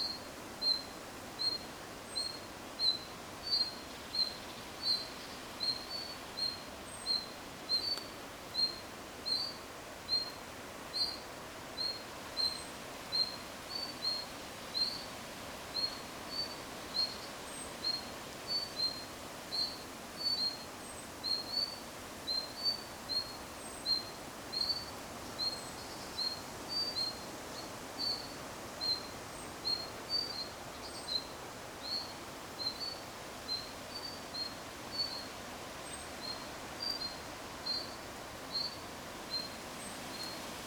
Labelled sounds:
Thrush Nightingale (Luscinia luscinia)
- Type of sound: call